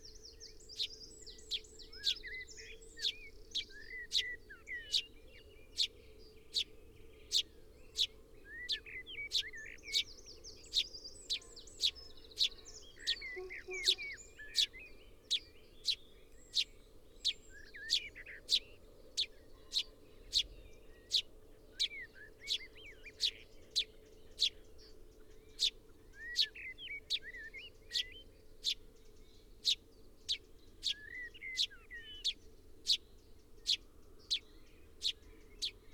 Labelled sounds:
Eurasian Tree Sparrow (Passer montanus)
- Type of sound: call